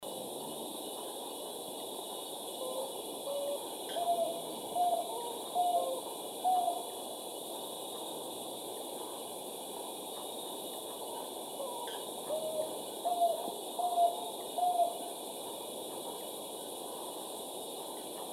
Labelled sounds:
Guadalcanal Owl (Athene granti)
- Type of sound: song
- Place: Chupukama Ridge Guadalcanal 1320m, Solomon Islands
- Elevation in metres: 1320
- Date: 2015-09-16 00:38